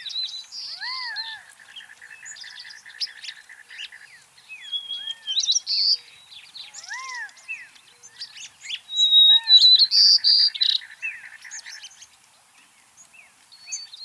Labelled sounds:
White-crowned Sparrow (Zonotrichia leucophrys)